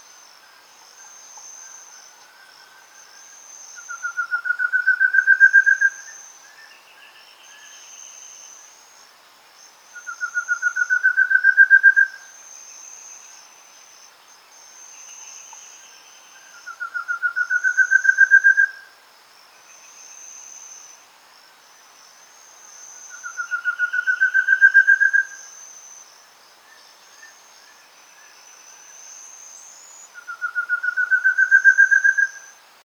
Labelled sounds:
Thicket Antpitta (Hylopezus dives)
- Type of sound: song